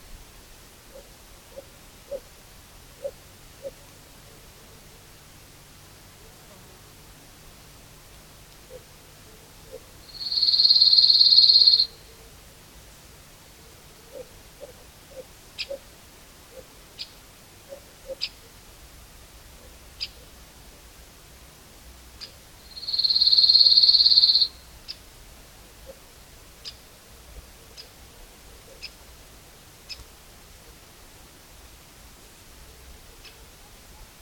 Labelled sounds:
Cirl Bunting (Emberiza cirlus)
- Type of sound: song